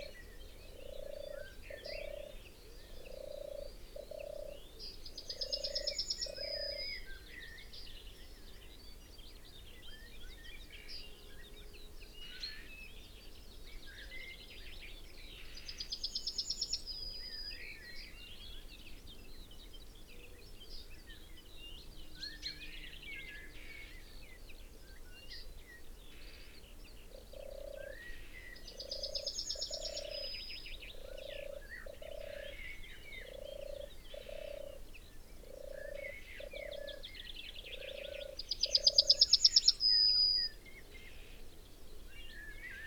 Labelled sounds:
European Turtle Dove (Streptopelia turtur)
- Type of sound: song